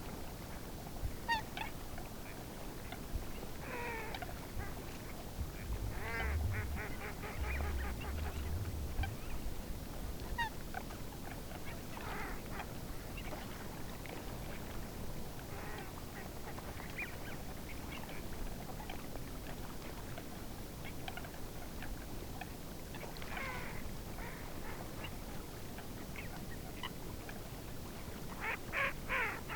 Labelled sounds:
American Coot (Fulica americana)
- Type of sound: call